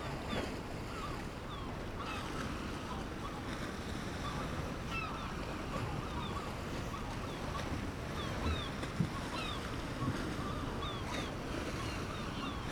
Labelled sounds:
European Herring Gull (Larus argentatus)